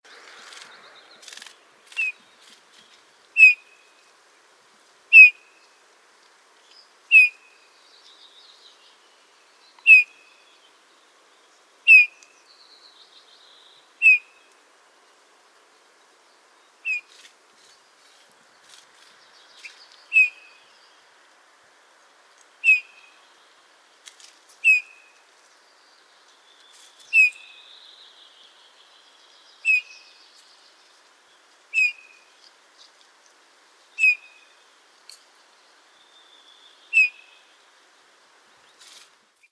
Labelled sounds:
Eurasian Bullfinch (Pyrrhula pyrrhula)
- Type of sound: call, flight call, wingbeats
- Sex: male
- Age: adult
- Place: Lierne, Trøndelag, Norway
- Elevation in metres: 400
- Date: 2020-06-19 18:40